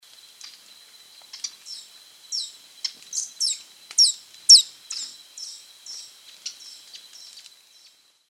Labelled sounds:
Scale-throated Hermit (Phaethornis eurynome)
- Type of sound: flight call
- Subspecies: eurynome
- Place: Boraceia Biological Station, SP state, Brazil
- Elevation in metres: 825
- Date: 2000-06-01 10:20